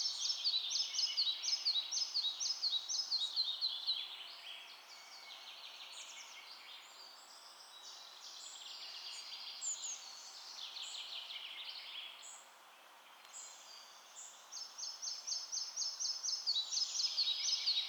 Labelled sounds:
Red-breasted Flycatcher (Ficedula parva)
- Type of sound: song